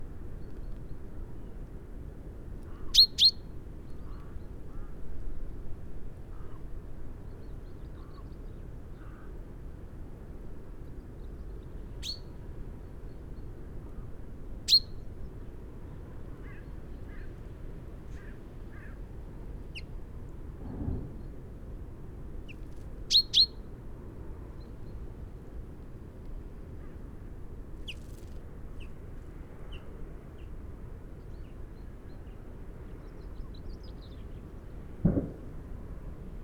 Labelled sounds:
Common Chaffinch (Fringilla coelebs)
- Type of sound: call
- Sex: male
- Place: Ryedale District (near Helperthorpe), North Yorkshire, England, United Kingdom
- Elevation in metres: 80
- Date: 2018-01-23 08:19